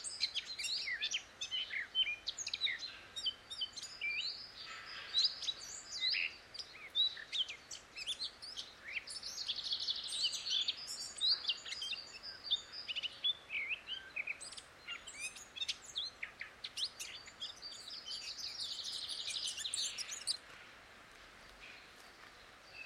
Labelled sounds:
Eurasian Blackcap (Sylvia atricapilla)
- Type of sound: song